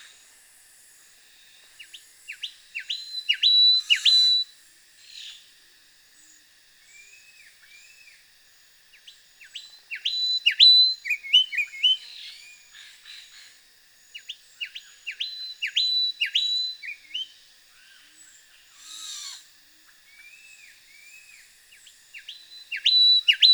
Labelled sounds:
Drab Whistler (Pachycephala griseonota)
- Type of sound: song